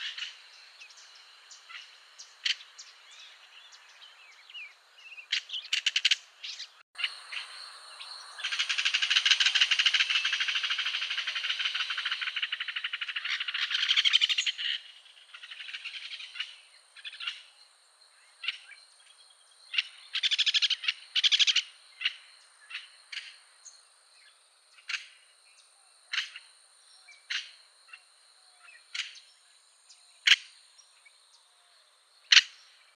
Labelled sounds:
Ringed Kingfisher (Megaceryle torquata)
- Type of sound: call